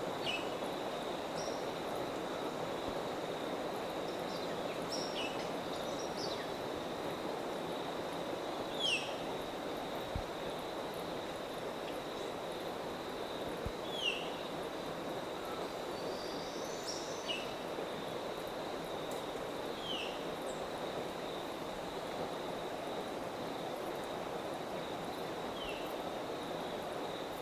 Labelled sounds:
Giant Sunbird (Dreptes thomensis)
- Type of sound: song